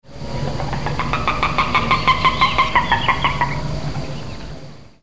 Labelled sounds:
Spot-flanked Gallinule (Porphyriops melanops)
- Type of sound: song
- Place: Saladillo-La Rinconada, Buenos Aires, Argentina
- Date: 2001-12-10